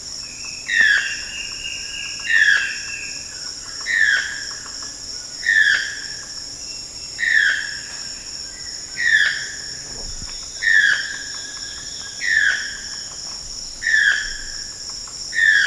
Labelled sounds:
Channel-billed Toucan (Ramphastos vitellinus)
- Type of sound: call